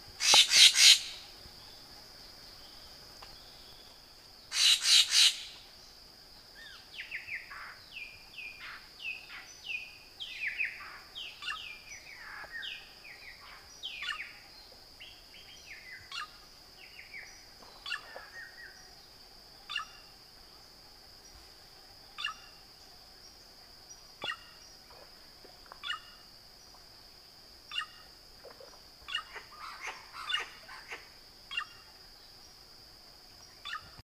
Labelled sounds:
Racket-tailed Treepie (Crypsirina temia)
- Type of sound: call